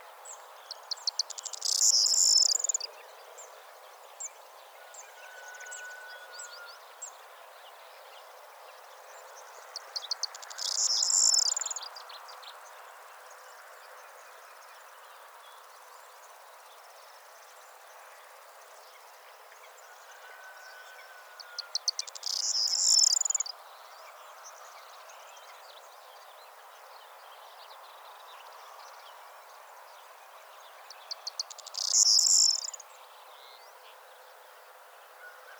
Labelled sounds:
Corn Bunting (Emberiza calandra)
- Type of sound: song
- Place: Arrondissement de Montpellier (near Lansargues), Hérault, Occitanie, France
- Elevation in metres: 0
- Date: 2023-05-27 11:00